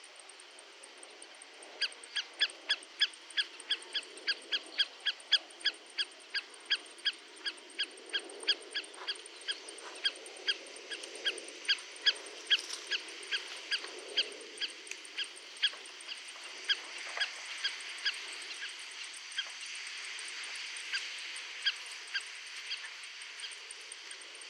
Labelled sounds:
Collared Pratincole (Glareola pratincola)
- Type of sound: call, flight call
- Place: Arles, Bouches-du-Rhône, Provence-Alpes-Côte d'Azur, France
- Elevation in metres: 0
- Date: 2017-07-09 16:00